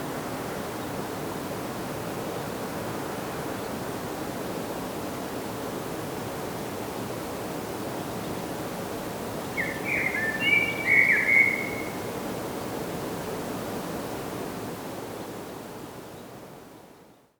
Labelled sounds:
Common Blackbird (Turdus merula)